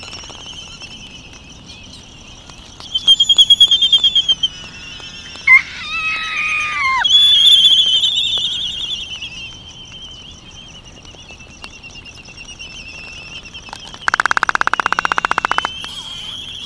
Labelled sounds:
Laysan Albatross (Phoebastria immutabilis)